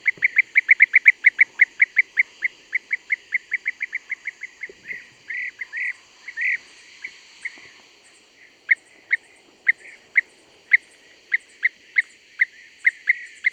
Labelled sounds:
European Bee-eater (Merops apiaster)
- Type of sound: call
- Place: Générac, Gard, Occitanie, France
- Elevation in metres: 90
- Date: 2017-07-22 20:30